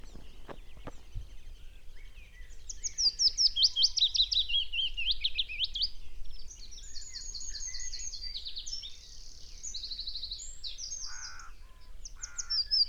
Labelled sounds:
Willow Warbler (Phylloscopus trochilus)
- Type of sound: song
- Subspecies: trochilus
- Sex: male
- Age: adult
- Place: Ryedale District (near Helperthorpe), North Yorkshire, England, United Kingdom
- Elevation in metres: 80
- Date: 2020-04-25 06:06